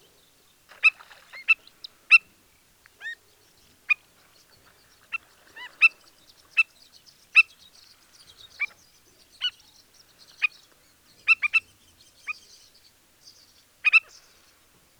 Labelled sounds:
African Skimmer (Rynchops flavirostris)
- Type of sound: call